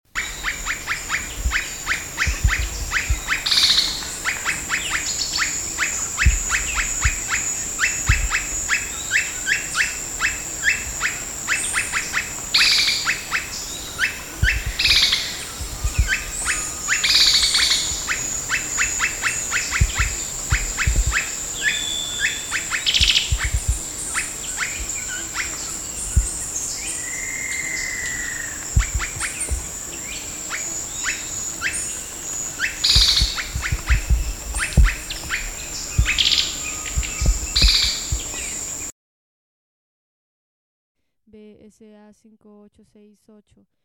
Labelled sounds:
Cinereous Antshrike (Thamnomanes caesius)
- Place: PNN Chiribiquete, cunaré- Amú, Colombia
- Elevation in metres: 350
- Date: 2001-01-02